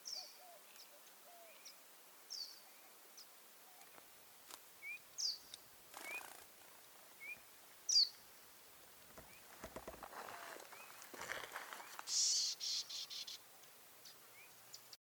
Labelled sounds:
Black-tailed Gnatcatcher (Polioptila melanura)
- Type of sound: call